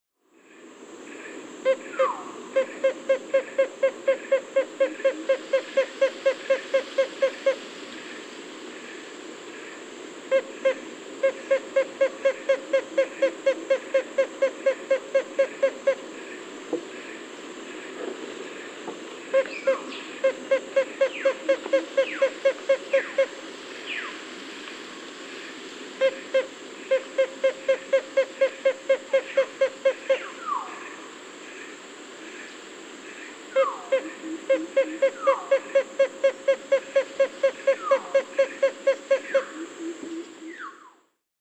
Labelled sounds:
Red-crowned Barbet (Psilopogon rafflesii)
- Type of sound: song
- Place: Klias Forest Reserve, Sabah, Borneo, Malaysia
- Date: 2017-02-01 09:00